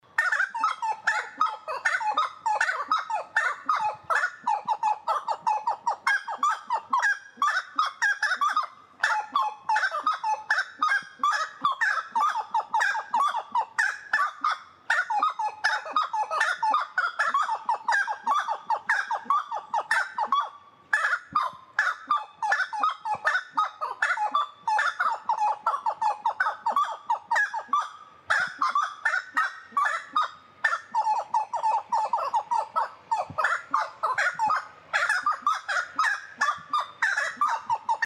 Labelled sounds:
Grey-cowled Wood Rail (Aramides cajaneus)
- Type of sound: song
- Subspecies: avicenniae
- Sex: female, male
- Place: Rio Curitiba, Itanhaém, São Paulo, Brazil
- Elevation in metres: 10
- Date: 2016-09-29 07:00